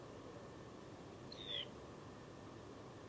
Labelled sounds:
Dunlin (Calidris alpina)
- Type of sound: call, flight call, nocturnal flight call
- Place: Great Britain (near Scopwick), Lincolnshire, England, United Kingdom
- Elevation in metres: 20
- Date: 2020-11-08 20:57